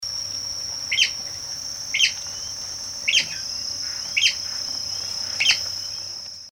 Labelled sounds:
Many-colored Rush Tyrant (Tachuris rubrigastra)
- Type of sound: call
- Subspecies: rubrigastra
- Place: Baía de Guaratuba, SC, Brazil
- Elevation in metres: 10
- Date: 2002-07-01 09:12
- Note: Reed bed, c. 10 km inland from mouth of bay